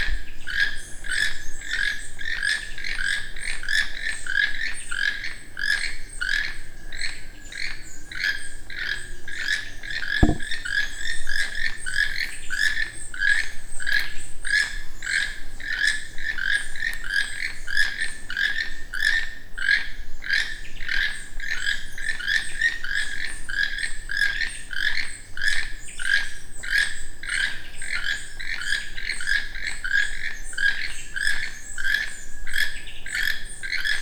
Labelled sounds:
Keel-billed Toucan (Ramphastos sulfuratus)
- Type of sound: song